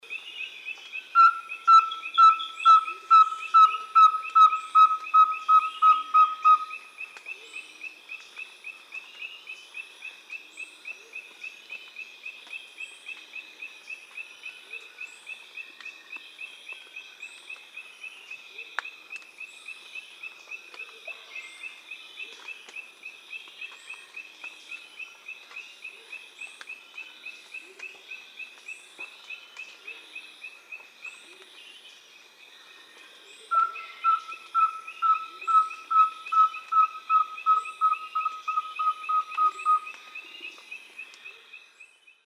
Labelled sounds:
Rusty-belted Tapaculo (Liosceles thoracicus)
- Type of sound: song
- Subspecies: thoracicus
- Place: Reserva Extrativista Alto Juruá. Pedra Pintada, Brazil
- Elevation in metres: 230
- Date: 1999-09-16 06:00
- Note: Várzea forest. Single bird, hopping about on ground and singing from horizontal branches 30-40 cm above ground